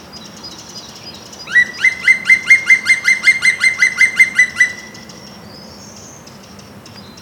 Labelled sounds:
Black Woodpecker (Dryocopus martius)
- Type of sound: song
- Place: Arrondissement Antwerpen (near Kalmthout), Antwerp, Flanders, Belgium
- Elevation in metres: 20
- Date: 2022-02-26 10:00